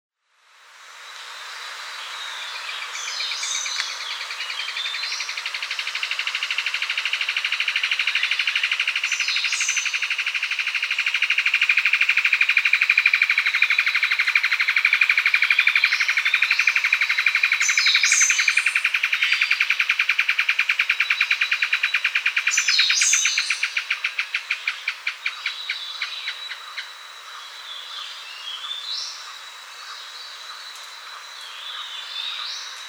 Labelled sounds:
Ruddy Woodcreeper (Dendrocincla homochroa)
- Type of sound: song
- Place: Puntarenas, Costa Rica
- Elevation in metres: 1400
- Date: 2013-05-27 05:08